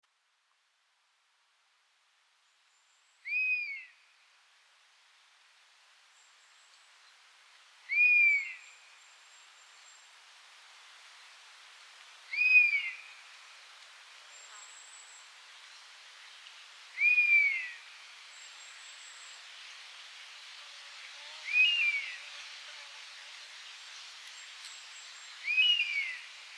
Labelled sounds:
European Honey Buzzard (Pernis apivorus)
- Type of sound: flight call
- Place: Hagenheimer Wald Süd (near Hofstetten), Landsberg, Oberbayern, Bayern, Germany
- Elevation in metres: 700
- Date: 2018-07-26 09:46
- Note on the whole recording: circles around above the forest , calling for at least 10 minutes. A longer cut of a long recording, with aircraft sound. Same bird as in XC428548. Weather: sunny and hot, little bit windy